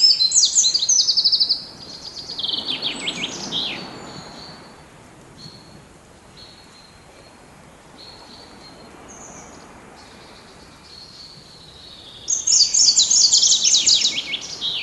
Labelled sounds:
Greenish Warbler (Phylloscopus trochiloides)
- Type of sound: call